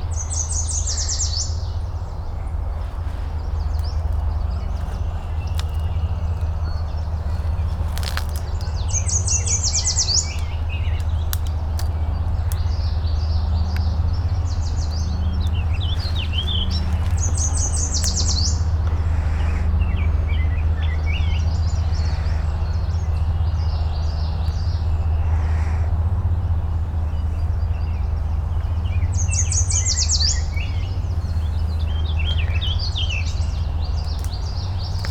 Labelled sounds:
American Yellow Warbler (Setophaga aestiva)
- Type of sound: song